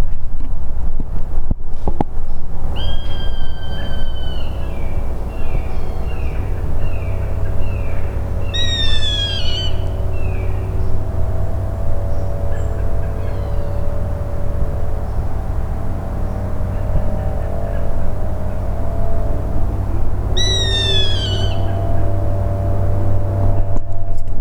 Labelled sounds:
Short-tailed Hawk (Buteo brachyurus)
- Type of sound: flight call